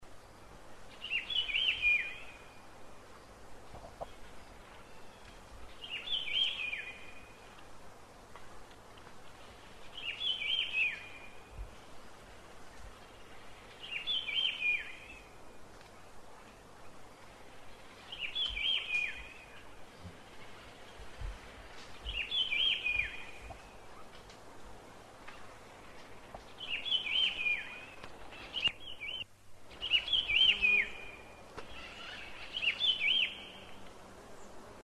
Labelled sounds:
Rufous-browed Peppershrike (Cyclarhis gujanensis)
- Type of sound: song
- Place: Gocta, near Chachapoyas, Amazonas, Peru
- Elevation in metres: 1650
- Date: 2006-05-28 10:00